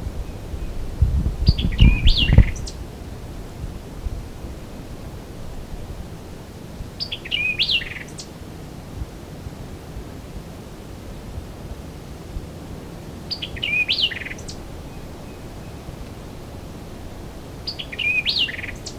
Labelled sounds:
White-eyed Vireo (Vireo griseus)
- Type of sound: song